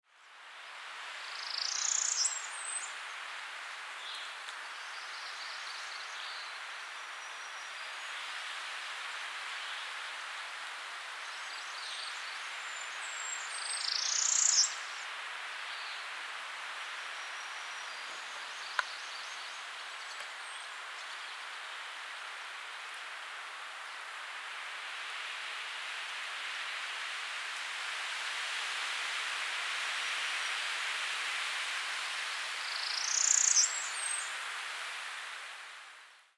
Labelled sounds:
Northern Parula (Setophaga americana)
- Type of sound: song
- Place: Bear Head Lake State Park, St. Louis, Minnesota, United States
- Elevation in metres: 450
- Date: 2012-05-20 08:00